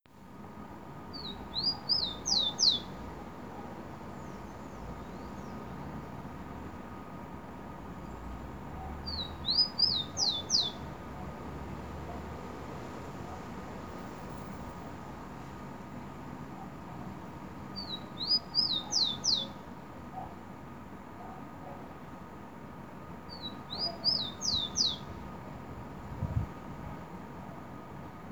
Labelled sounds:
Rufous-collared Sparrow (Zonotrichia capensis)
- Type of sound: song
- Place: Posadas, Capital, Misiónes, Argentina
- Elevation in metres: 130
- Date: 2017-07-09 17:30